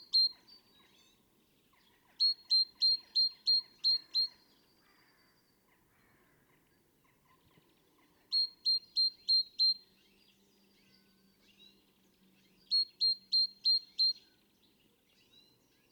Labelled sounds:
Great Tit (Parus major)
- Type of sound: song